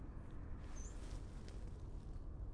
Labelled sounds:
Yellow-browed Warbler (Phylloscopus inornatus)
- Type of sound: flight call
- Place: Gâvres, Morbihan, Bretagne, France
- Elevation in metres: 0
- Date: 2020-10-13 10:00